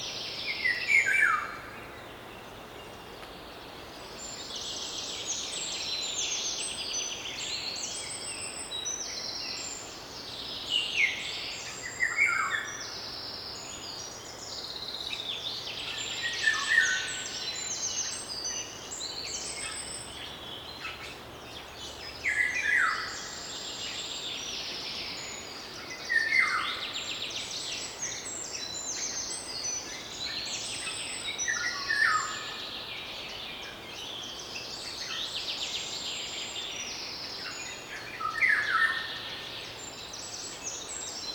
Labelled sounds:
Eurasian Golden Oriole (Oriolus oriolus)
- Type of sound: call, song
- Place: Bacúch, Brezno District, Banská Bystrica Region, Slovakia
- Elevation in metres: 550
- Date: 2015-06-05 06:30